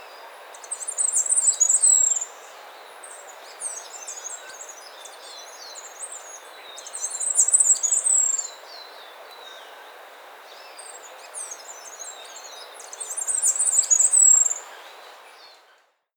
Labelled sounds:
Mountain Wren (Troglodytes solstitialis)
- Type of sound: song
- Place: Ibagué, Tolima, Colombia
- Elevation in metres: 2100
- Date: 2020-07-22 08:30